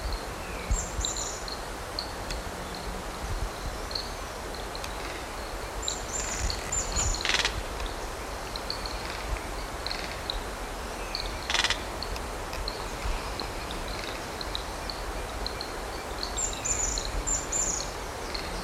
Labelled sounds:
Black-billed Mountain Toucan (Andigena nigrirostris)
- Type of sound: non vocal